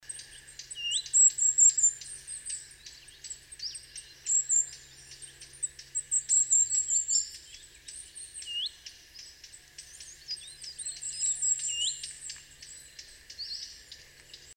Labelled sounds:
Willow Warbler (Phylloscopus trochilus)
- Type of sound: call
- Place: Meadow Nannhofen, Oberbayern, Bayern, Germany
- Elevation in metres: 550
- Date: 2017-08-26